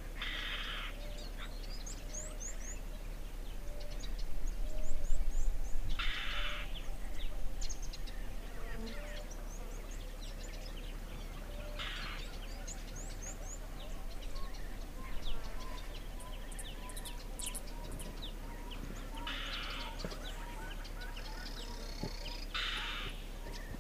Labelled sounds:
Abyssinian Roller (Coracias abyssinicus)
- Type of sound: call
- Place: Niwadji, Extreme North, Cameroon
- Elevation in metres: 300
- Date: 1997-11-20 16:30